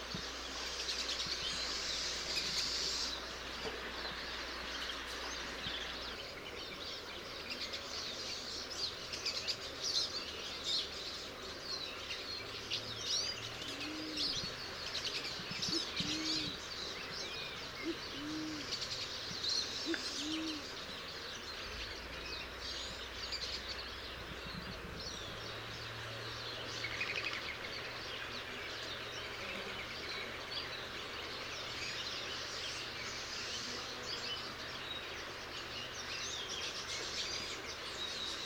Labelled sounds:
Band-tailed Pigeon (Patagioenas fasciata)